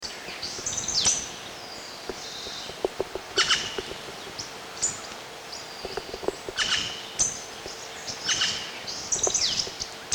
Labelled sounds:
White-tailed Jay (Cyanocorax mystacalis)
- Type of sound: call
- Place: near Sozoranga, Loja, Ecuador
- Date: 1991-02-04
- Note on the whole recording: Previously published on AVoCet as AV10214. Certainty: 100%. ID determined by: not specifically indicated; recordist normally sees birds recorded and indicates if any question; matches XC cuts. GPS: Google Earth